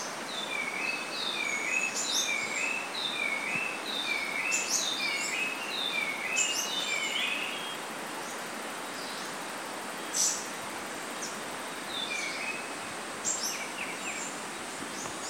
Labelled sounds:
White-breasted Wood Wren (Henicorhina leucosticta)
- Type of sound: song
- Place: Kuskawás, La Castilla, Matagalpa, Nicaragua
- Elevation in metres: 900
- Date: 2021-04-15 11:30
- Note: Broadleaf forest edge